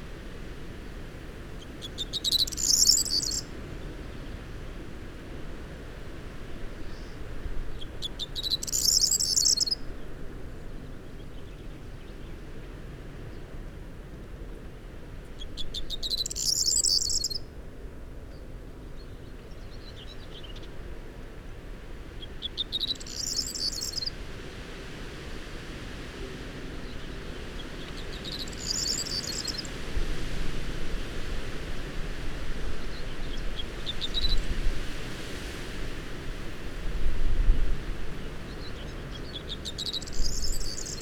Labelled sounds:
Corn Bunting (Emberiza calandra)
- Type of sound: song